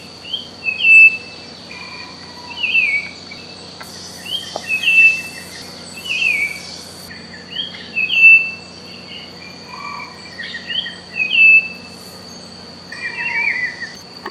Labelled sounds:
Buff-throated Saltator (Saltator maximus)
- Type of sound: song
- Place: Setor Samambaia, mata seca, perto da UFG-Agronomia, Goiânia-Goiás, Brazil
- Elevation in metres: 750
- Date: 2020-11-24 5:31
- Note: Ave cantava na copa de árvores em um fragmento de cerradão bem fechado próximo a margem do córrego samambaia. Imagino que seja um Saltator maximus porém nunca ouvi essa vocalização vinda dessa espécie